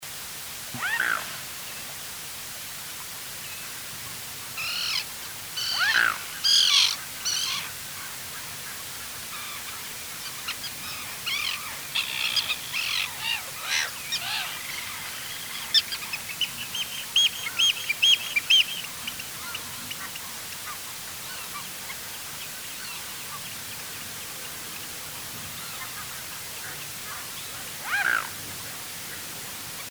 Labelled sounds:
Mute Swan (Cygnus olor)
- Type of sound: song
- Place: Hallands Väderö, Sweden
- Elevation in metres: 0
- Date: 2016-05-20 15:10
- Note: Single male on the sea near shore